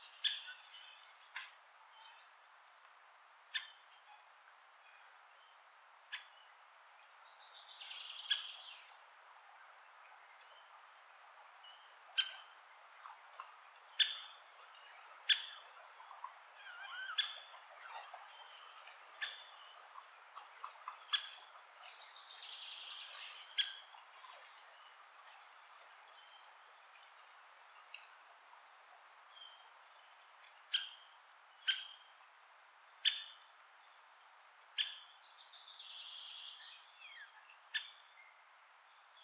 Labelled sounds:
White-backed Woodpecker (Dendrocopos leucotos)